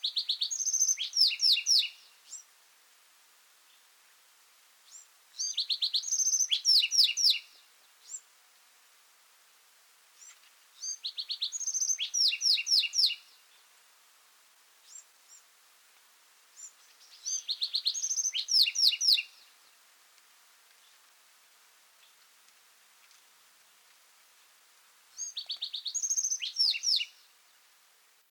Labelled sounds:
Bewick's Wren (Thryomanes bewickii)
- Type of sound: song